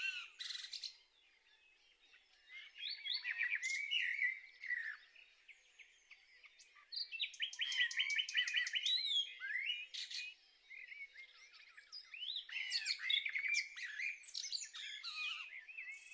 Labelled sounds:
Common Blackbird (Turdus merula)